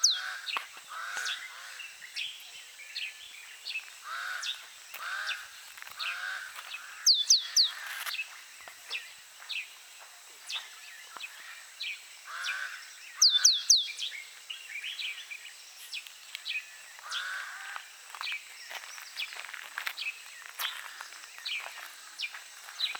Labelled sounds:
African Pied Wagtail (Motacilla aguimp)
- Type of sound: call
- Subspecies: vidua
- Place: Kakum NP (walkway), Ghana
- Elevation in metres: 220
- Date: 2018-04-25 06:00